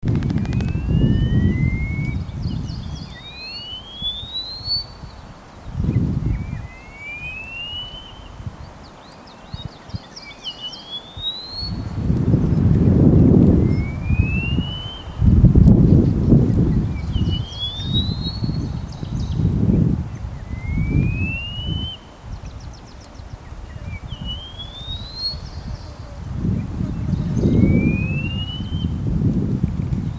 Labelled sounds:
Collared Lark (Mirafra collaris)
- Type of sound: song
- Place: Garissa-Madogashi Road, Kenya
- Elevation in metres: 200
- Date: 2011-10-16
- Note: three birds flappeting and calling